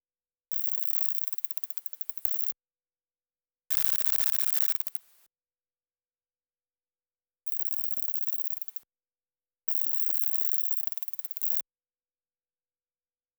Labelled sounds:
Eurasian meadow katydid (Conocephalus dorsalis)
- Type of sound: calling song
- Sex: male
- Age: adult
- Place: unknown locality, IX2000, Netherlands
- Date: 2000-09-15 10:50
- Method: studio recording
- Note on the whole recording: 22,7°C, Batdetector 20kHz op 100cm, specimen A